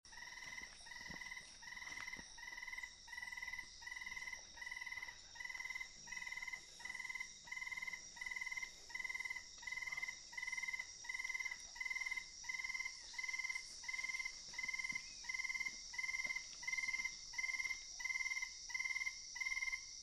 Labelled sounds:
Tatama Tapaculo (Scytalopus alvarezlopezi)
- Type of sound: song
- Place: Montezuma Peak Road, Pueblo Rico, Risaralda, W Andes - Tatama National Park, Colombia
- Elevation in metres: 1700
- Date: 2016-04-10 16:30